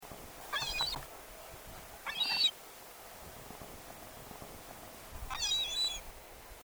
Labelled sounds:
Kelp Gull (Larus dominicanus)
- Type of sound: flight call
- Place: APA da Lagoa de Itaipu, Niterói, RJ, Brazil
- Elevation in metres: 2
- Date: 2020-07-24 10:09